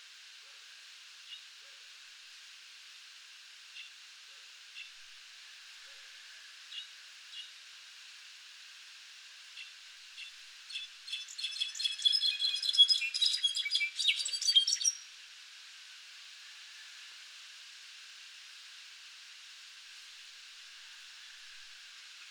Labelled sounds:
Brown-backed Solitaire (Myadestes occidentalis)
- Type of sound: song